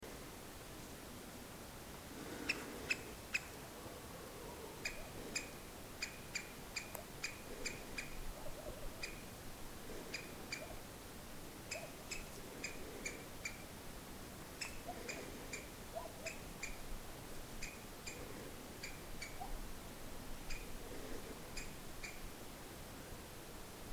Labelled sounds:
Himalayan Woodpecker (Dendrocopos himalayensis)
- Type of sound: call
- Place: Near Pangot, Uttarakhand, India
- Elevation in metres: 2000
- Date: 2011-01-30